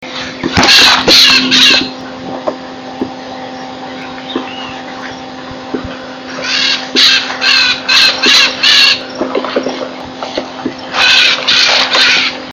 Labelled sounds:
Peach-fronted Parakeet (Eupsittula aurea)
- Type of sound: call
- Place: Caçu, Goiás, Brazil
- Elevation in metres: 489
- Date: 2008-03-10 17:16